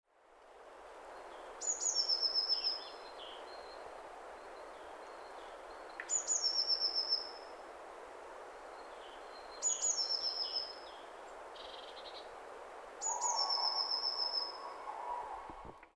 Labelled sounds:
Eurasian Blue Tit (Cyanistes caeruleus)
- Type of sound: song
- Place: Gmina Iłowo-Osada (near Iłowo-Osada), Działdowo County, Warmian-Masurian Voivodeship, Poland
- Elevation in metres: 150
- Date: 2016-03-27 11:00